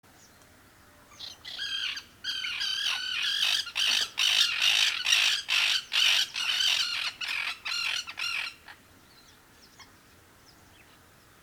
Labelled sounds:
Common Tern (Sterna hirundo)
- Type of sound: begging call, call
- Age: juvenile
- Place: Vurnarskiy Rayon, Chuvashia, Russian Federation
- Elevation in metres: 100
- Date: 2019-07-27 05:00